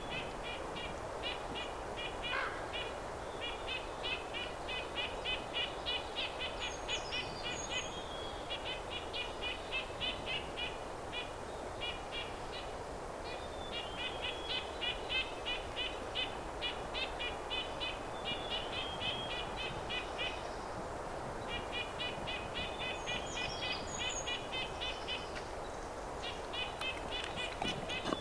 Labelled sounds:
Red-breasted Nuthatch (Sitta canadensis)
- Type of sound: song